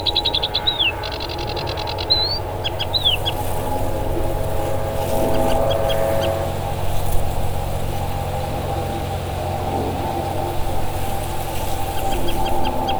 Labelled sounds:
Sedge Warbler (Acrocephalus schoenobaenus)
- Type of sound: song